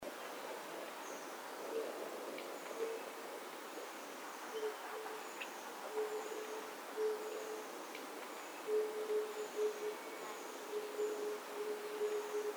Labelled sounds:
Tambourine Dove (Turtur tympanistria)
- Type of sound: song
- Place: Budongo Forest, Uganda
- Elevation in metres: 1100
- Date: 2015-03-14 09:25